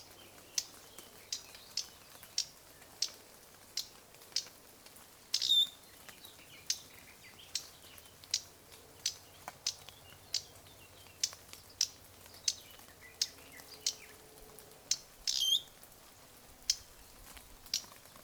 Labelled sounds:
Blyth's Reed Warbler (Acrocephalus dumetorum)
- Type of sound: alarm call